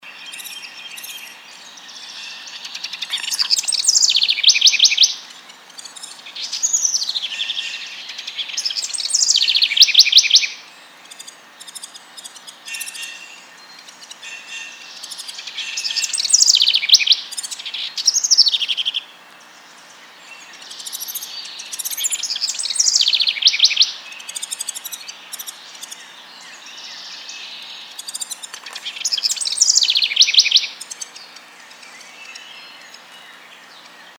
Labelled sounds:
House Wren (Troglodytes aedon)
- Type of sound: call, female song, song
- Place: W Lancaster, Lancaster Co., Pennsylvania, United States
- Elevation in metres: 90
- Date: 2014-05-01 10:00